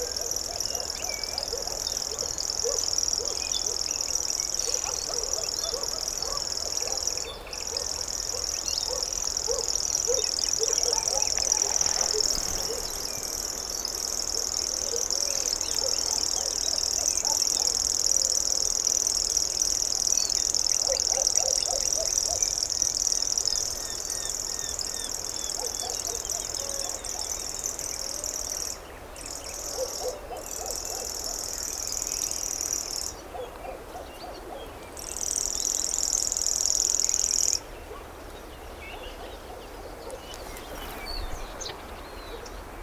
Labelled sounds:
Common Grasshopper Warbler (Locustella naevia)
- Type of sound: song